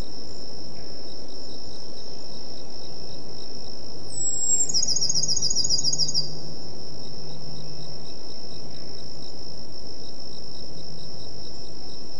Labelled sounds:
Bachman's Sparrow (Peucaea aestivalis)
- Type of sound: song